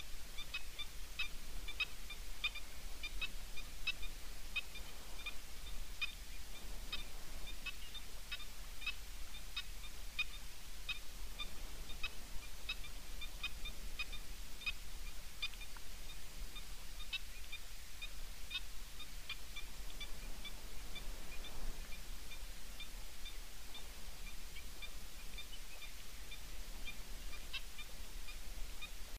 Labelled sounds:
Black-winged Stilt (Himantopus himantopus)
- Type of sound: call